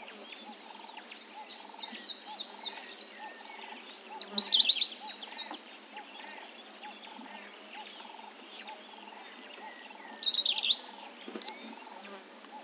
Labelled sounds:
Pink-breasted Lark (Calendulauda poecilosterna)
- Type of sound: song